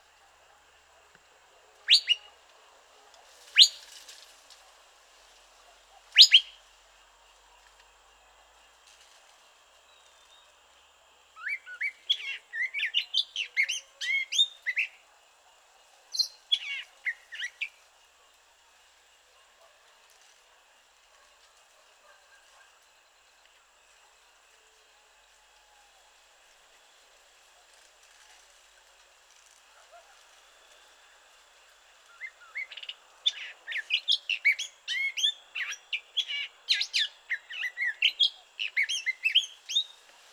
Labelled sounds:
Curve-billed Thrasher (Toxostoma curvirostre)